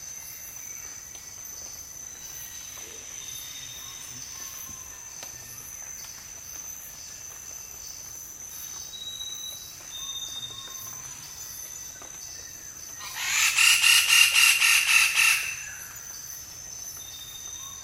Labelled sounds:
Standardwing (Semioptera wallacii)
- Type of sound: song